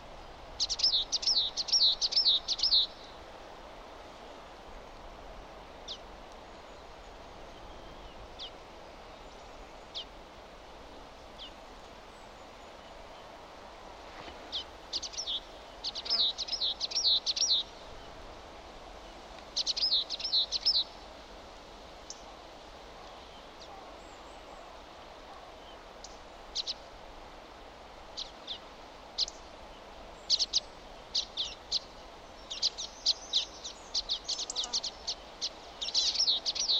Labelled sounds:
Common Waxbill (Estrilda astrild)